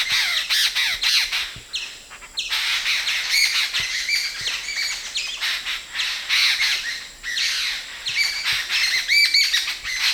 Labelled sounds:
Jungle Babbler (Argya striata)
- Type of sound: call